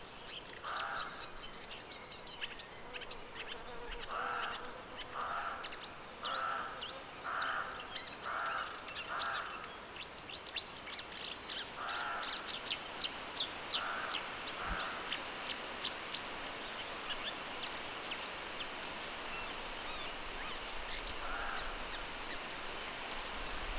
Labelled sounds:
Marsh Warbler (Acrocephalus palustris)
- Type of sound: song
- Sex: male
- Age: adult
- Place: Dubrava, Brescki rajon, Brest Region, Belarus
- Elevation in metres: 160
- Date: 2023-06-01 11:47
- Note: Another mystery for me